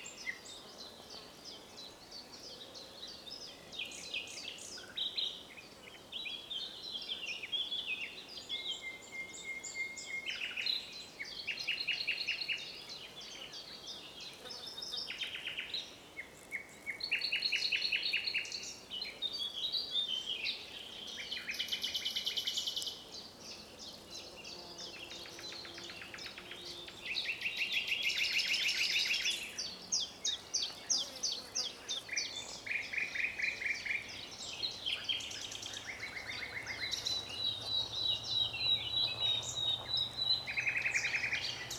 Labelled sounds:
Common Nightingale (Luscinia megarhynchos)
- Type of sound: song